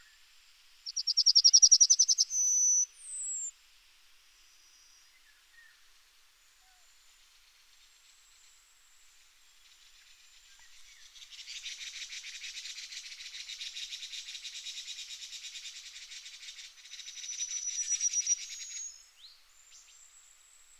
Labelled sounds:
Yellowhammer (Emberiza citrinella)
- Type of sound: song
- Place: Galez, Hautes-Pyrénées, Occitanie, France
- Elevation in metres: 480
- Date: 2020-07-19 07:33